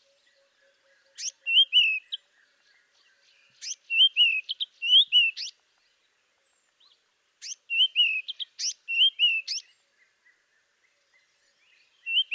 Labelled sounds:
White-browed Scrub Robin (Cercotrichas leucophrys)